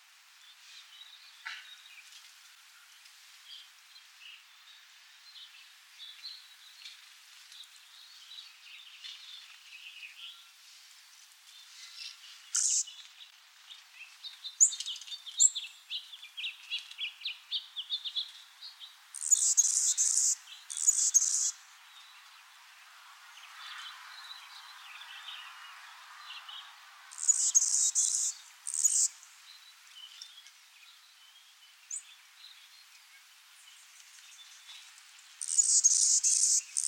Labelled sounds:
Anna's Hummingbird (Calypte anna)
- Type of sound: song